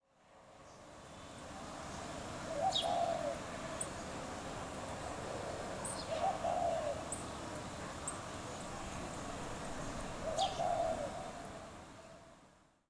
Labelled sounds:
Tristram's Bunting (Emberiza tristrami)
- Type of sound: call, flight call
- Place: Tianlin Community, Shanghai, China
- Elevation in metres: 10
- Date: 2022-10-17 09:05